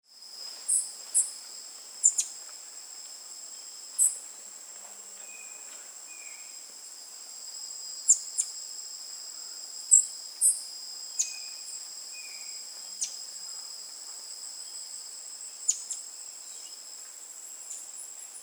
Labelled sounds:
Tawny-crested Tanager (Tachyphonus delatrii)
- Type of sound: call
- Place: El Valle-Utría National Park Trail, Colombia
- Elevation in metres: 30
- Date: 2017-01-26 09:00